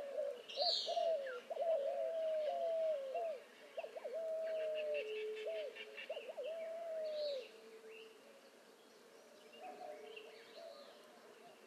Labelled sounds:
Red-billed Pigeon (Patagioenas flavirostris)
- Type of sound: song